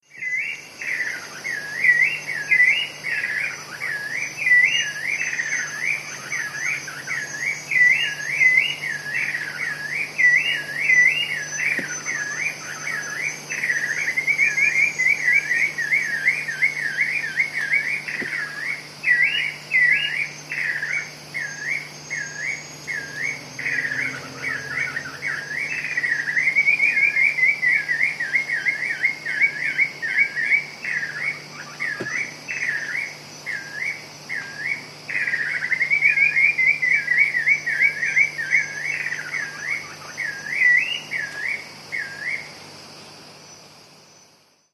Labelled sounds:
Marbled Wren-Babbler (Turdinus marmoratus)
- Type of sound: song
- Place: Bentong (near Batang Kali), Pahang, Malaysia
- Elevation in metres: 950
- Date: 2019-03-02 16:00